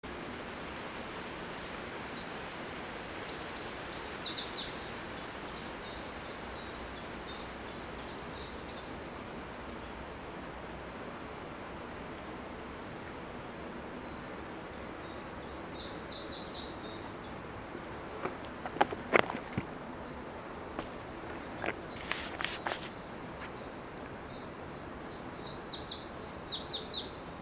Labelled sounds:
Greenish Warbler (Phylloscopus trochiloides)
- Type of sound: song
- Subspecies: viridanus
- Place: Cheboksary, gorod Cheboksary, Республика Чувашская - Чувашия, Russian Federation
- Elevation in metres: 190
- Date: 2014-07-17 15:00